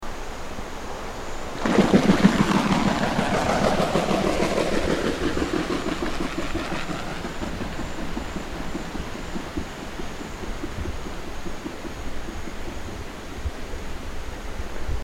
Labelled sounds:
Muscovy Duck (Cairina moschata)
- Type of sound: flight wings
- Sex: male
- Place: Nossa Senhora do Livramento, Mato Grosso, Brazil
- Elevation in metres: 130
- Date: 2014-03-28 10:00